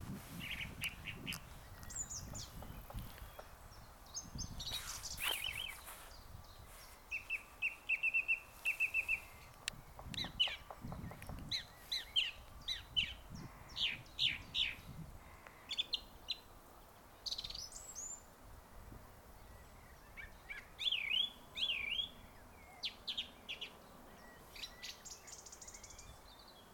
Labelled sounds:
Song Thrush (Turdus philomelos)
- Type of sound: mimicry/imitation, song
- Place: Beddington Farm, London, United Kingdom
- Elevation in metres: 30
- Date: 2020-07-14 11:25
- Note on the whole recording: Amplified slightly. Recorded using Tascam DR-05x recorder from woodland in late summer/early autumn. Mimicry of Oystercatcher amongst other species most audible in this - it was recorded to test out how accurate it' oystercatcher mimicry was (extremely accurate!)